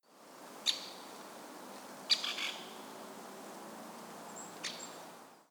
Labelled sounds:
Great Spotted Woodpecker (Dendrocopos major)
- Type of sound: call
- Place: Puilaurens, Aude, Occitanie, France
- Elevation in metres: 850
- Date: 2021-01-16 16:40
- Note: High-pass filtered (750Hz, 6dB). m10 + internal mics